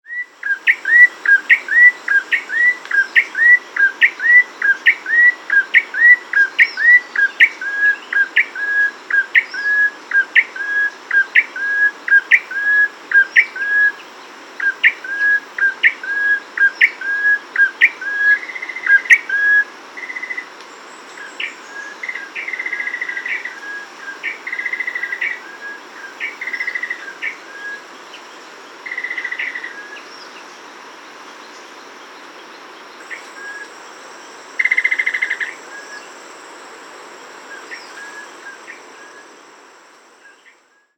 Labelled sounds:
Rufous-tailed Tailorbird (Orthotomus sericeus)
- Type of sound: call, song
- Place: Poring Hot Springs, Sabah, Borneo, Malaysia
- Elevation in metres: 460
- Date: 2014-01-09 07:34